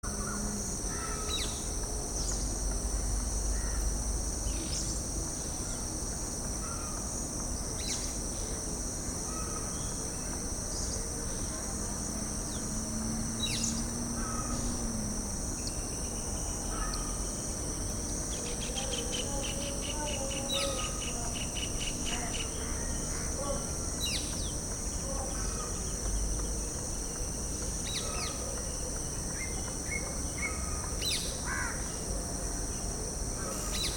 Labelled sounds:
Rose-ringed Parakeet (Psittacula krameri)
- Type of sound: call, flight call
- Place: Bardez (near Calangute), North Goa, Goa, India
- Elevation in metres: 10
- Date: 2014-11-13 08:00